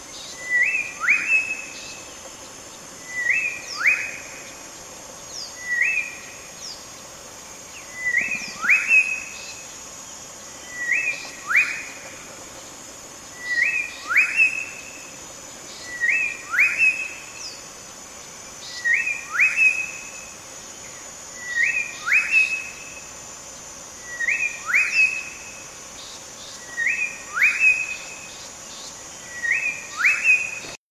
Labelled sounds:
Southern Boubou (Laniarius ferrugineus)
- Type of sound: duet
- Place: Grahamstown, Western District, Eastern Cape, South Africa
- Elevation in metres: 240
- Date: 2014-12-27 13:14